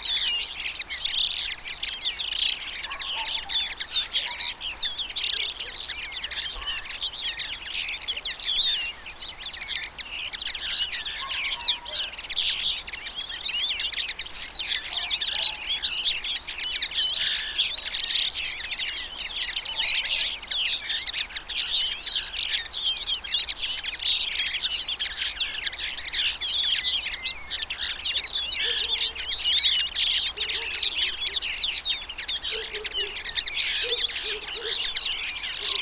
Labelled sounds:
Common Linnet (Linaria cannabina)
- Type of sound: subsong